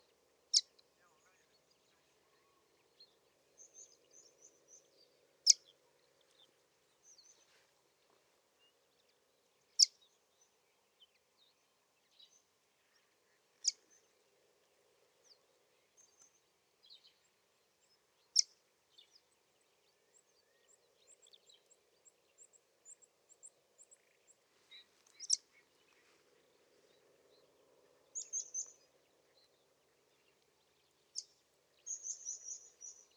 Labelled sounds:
Zitting Cisticola (Cisticola juncidis)
- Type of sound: alarm call, call, metallic alarm
- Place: Saint-Quentin-en-Tourmont, Somme, Hauts-de-France, France
- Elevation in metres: 10
- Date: 2020-10-17 07:30